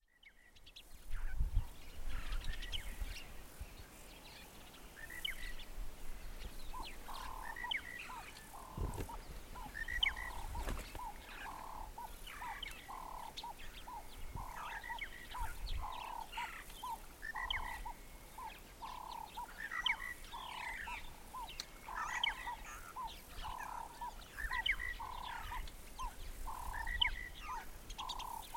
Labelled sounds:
Monotonous Lark (Mirafra passerina)
- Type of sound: song
- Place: Kruger Park, Ehlanzeni, Mpumalanga, South Africa
- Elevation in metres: 300
- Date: 2017-03-31 12:00
- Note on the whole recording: Singing from dead stump on edge of access track with lots of bare ground amidst light bushveld